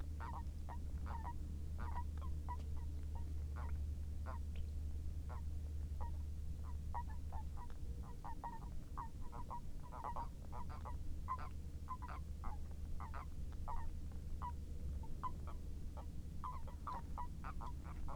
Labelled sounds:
Common Toad (Bufo bufo)
- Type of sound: advertisement call